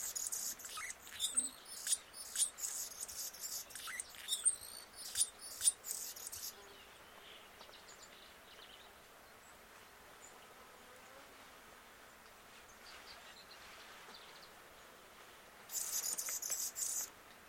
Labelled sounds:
Anna's Hummingbird (Calypte anna)
- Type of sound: call
- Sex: male
- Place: San Simon, Cochise, Arizona, United States
- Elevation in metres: 1400
- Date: 2013-10-02 21:00
- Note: Popular public location outside of Portal, AZ. The bird was coming to a feeder and vocalized regularly as it approached